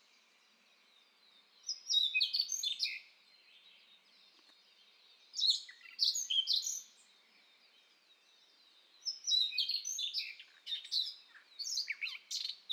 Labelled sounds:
Siberian Rubythroat (Calliope calliope)
- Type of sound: song